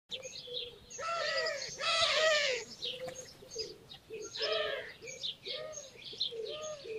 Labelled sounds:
Eurasian Collared Dove (Streptopelia decaocto)
- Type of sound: flight call
- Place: Oder-Spree (near Tauche), Brandenburg, Germany
- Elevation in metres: 70
- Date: 2018-06-30 06:10